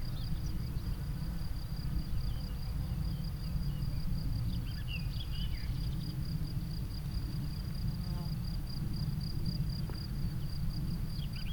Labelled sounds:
Barred Warbler (Curruca nisoria)